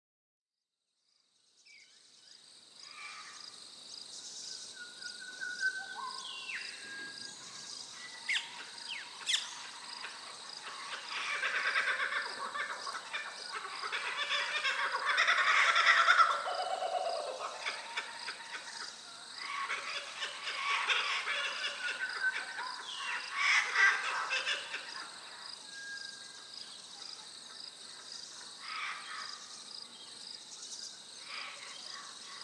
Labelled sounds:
Laughing Kookaburra (Dacelo novaeguineae)
- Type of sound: call
- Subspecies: novaeguineae
- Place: Koombooloomba, Tablelands Regional, Queensland, Australia
- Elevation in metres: 700
- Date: 2020-01-19 07:30